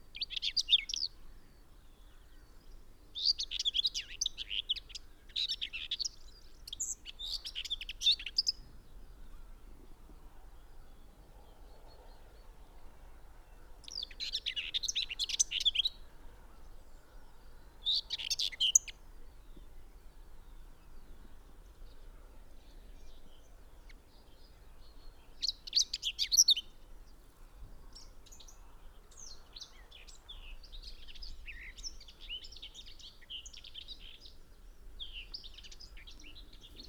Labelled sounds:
Common Whitethroat (Curruca communis)
- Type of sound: song